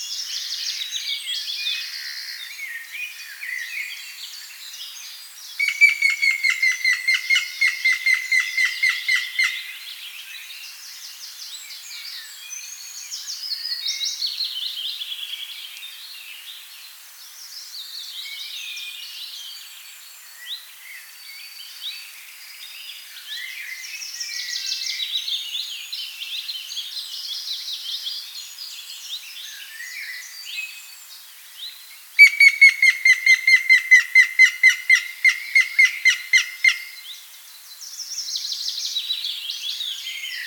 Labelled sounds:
Grey-headed Woodpecker (Picus canus)
- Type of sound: song
- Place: Ammeersee-S, W-Damm, near Fischen/Pähl, Weilheim-Schongau, Oberbayern, Bayern, Germany
- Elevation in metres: 550
- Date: 2014-05-01 12:04
- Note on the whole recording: This Woodpecker was very active this day and in an area with big old trees often heard this spring. Intervalls are not shortened (same bird as in XC307320)